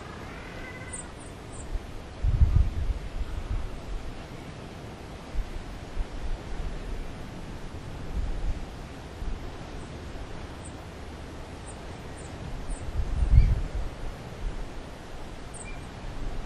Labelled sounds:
Chestnut-backed Chickadee (Poecile rufescens)
- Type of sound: call